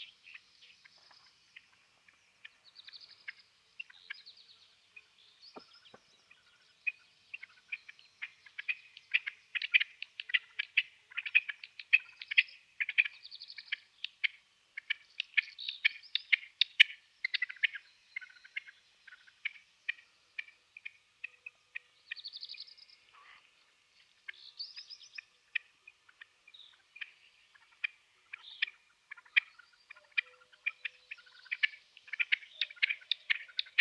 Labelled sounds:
Rock Partridge (Alectoris graeca)